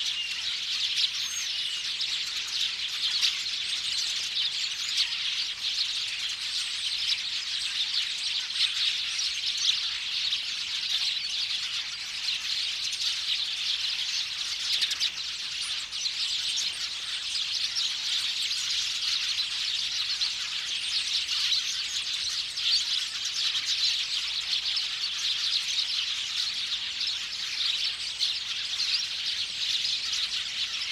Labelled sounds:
Eurasian Tree Sparrow (Passer montanus)